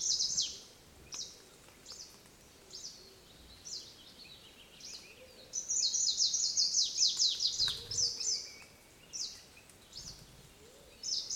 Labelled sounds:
Greenish Warbler (Phylloscopus trochiloides)
- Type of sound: song